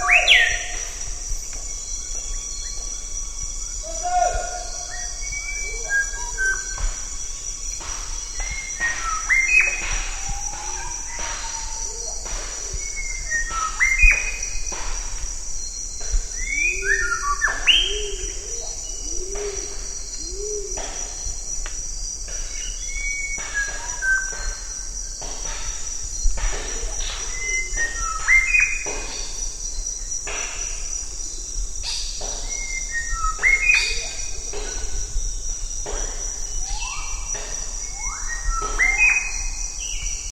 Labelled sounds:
Arafura Shrikethrush (Colluricincla megarhyncha)